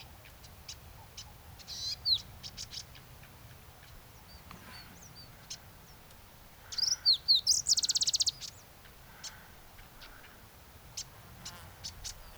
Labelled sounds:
White-bellied Sunbird (Cinnyris talatala)
- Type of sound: call